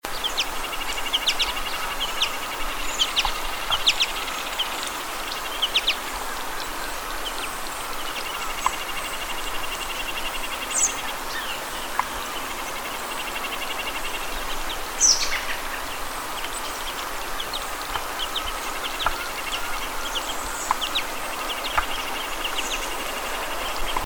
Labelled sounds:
Red-breasted Nuthatch (Sitta canadensis)
- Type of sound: call
- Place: Rocky Point Bird Observatory, Metchosin, Vancouver Island, BC, Canada
- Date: 2012-07-24 08:00